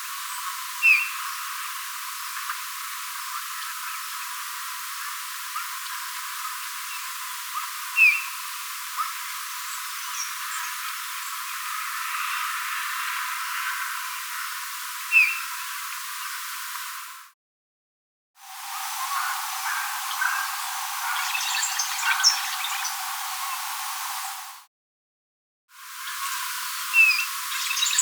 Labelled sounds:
Golden-rumped Euphonia (Chlorophonia cyanocephala)